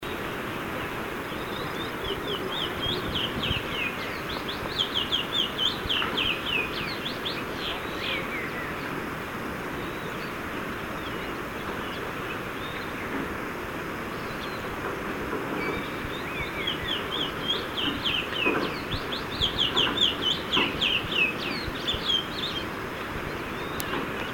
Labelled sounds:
Chestnut-bellied Seed Finch (Sporophila angolensis)
- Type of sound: song
- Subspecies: torridus
- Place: Napo: km 12.5 Narupa-Loreto road, Ecuador
- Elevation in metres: 1100
- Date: 1990-11-09